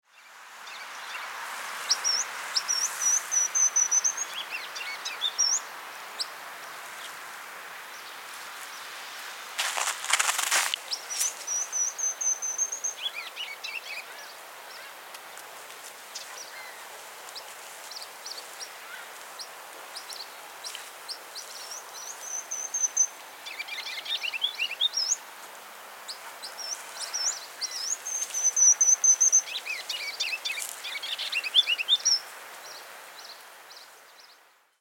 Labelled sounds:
Ruby-crowned Kinglet (Corthylio calendula)
- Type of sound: song
- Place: Powderhorn Park, Minneapolis, Hennepin, Minnesota, United States
- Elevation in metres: 260
- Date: 2013-04-24 09:23